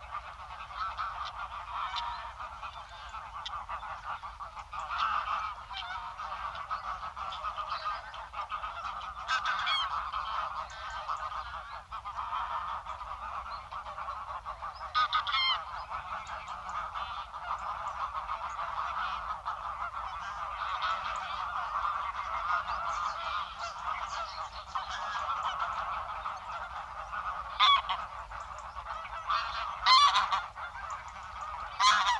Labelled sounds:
Greylag Goose (Anser anser)